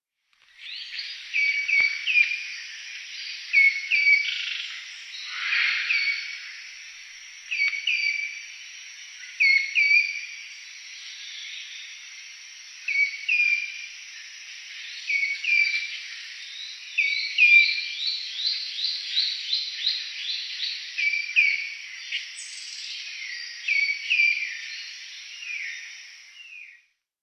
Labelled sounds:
Eastern Woodhaunter (Automolus subulatus)
- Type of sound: song
- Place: Pantiacolla Lodge, Madre de Dios, Peru
- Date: 2009-07-27 09:30
- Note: ID certainty 100%. (Archiv. tape 545 side A track 65 seq. A)